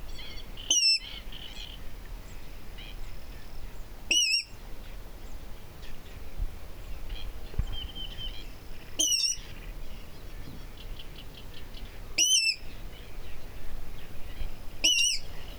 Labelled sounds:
Water Rail (Rallus aquaticus)
- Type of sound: alarm call
- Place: Montsià (near L'Eucaliptus), Tarragona, Catalunya, Spain
- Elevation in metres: 0
- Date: 2021-05-29 10:00